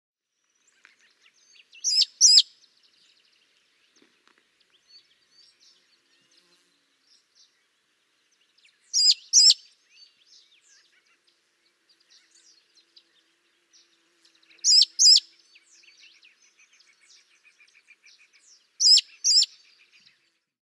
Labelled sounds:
Chiguanco Thrush (Turdus chiguanco)
- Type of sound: call
- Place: Potreros de Yala, Jujuy, Argentina
- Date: 2013-10-19 08:00